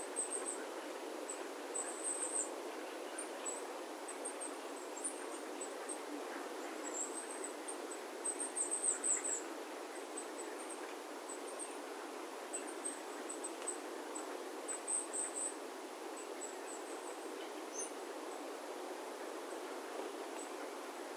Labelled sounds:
Goldcrest (Regulus regulus)
- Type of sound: call